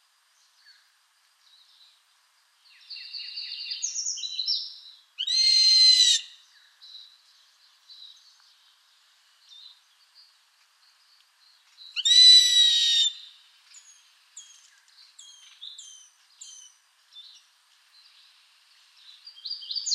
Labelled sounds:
Zone-tailed Hawk (Buteo albonotatus)
- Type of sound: call